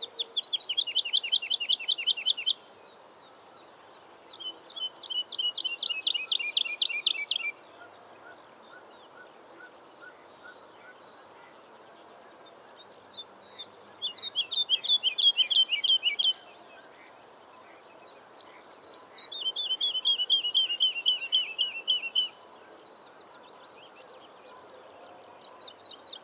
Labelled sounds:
Woodlark (Lullula arborea)
- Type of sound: song